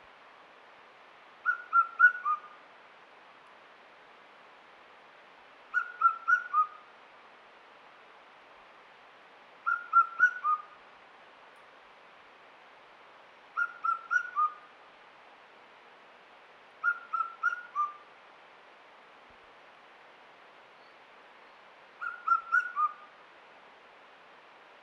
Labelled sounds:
Indian Cuckoo (Cuculus micropterus)
- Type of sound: song